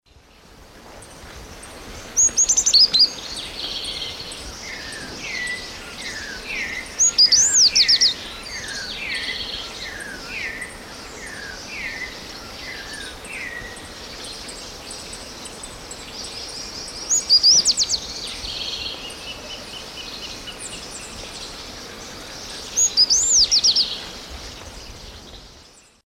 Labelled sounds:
White-headed Brushfinch (Atlapetes albiceps)
- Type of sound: song
- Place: Loja: 12 km N of El Empalme, Ecuador
- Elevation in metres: 820